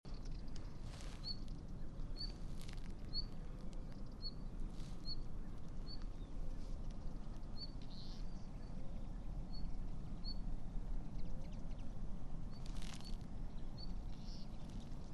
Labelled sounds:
Moussier's Redstart (Phoenicurus moussieri)
- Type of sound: alarm call, call
- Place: Oued Massa, Morocco
- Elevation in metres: 20
- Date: 2017-03-15 18:00
- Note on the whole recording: Male issuing contact (or possibly alarm) calls from low dense scrub with scattered taller trees including some palms, near the coast